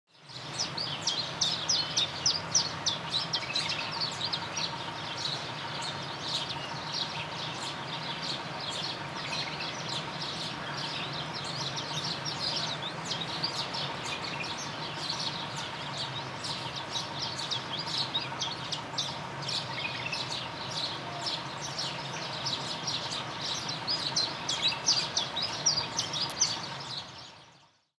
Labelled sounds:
Mountain Chiffchaff (Phylloscopus sindianus)
- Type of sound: song
- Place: Park-e Shahr, Tehran, Tehran Province, Iran
- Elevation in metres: 1200
- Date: 2022-04-17 10:25
- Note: Same bird XC723046 and XC723164. I first thought this was a tristis, but as Dorna Mojab pointed out on ebird, it doesn't quite right... High-pass filtered. zf8 + smart mini pluggy em272